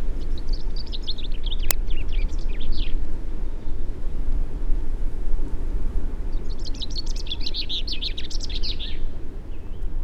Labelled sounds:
Common Chaffinch (Fringilla coelebs)
- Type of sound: song